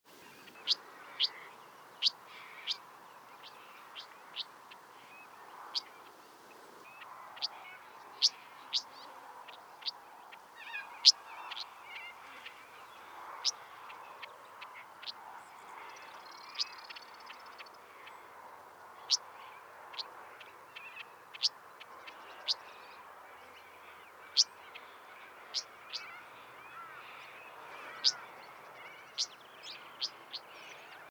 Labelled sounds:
Tawny Grassbird (Cincloramphus timoriensis)
- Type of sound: alarm call
- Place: Lake Coolmunda, Inglewood Qld, Australia
- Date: 2011-12-29 12:52